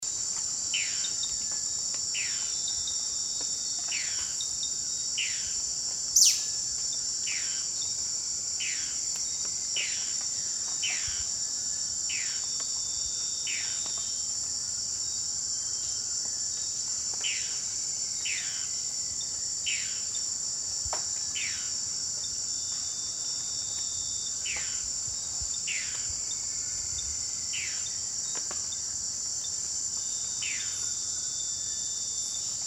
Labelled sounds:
Dusky-throated Antshrike (Thamnomanes ardesiacus)
- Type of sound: call
- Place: Sacha Lodge, Sucumbios, Ecuador
- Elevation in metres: 250
- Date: 2010-01-20 18:15
- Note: Natural calls from an unseen bird about 3m up in transitional forest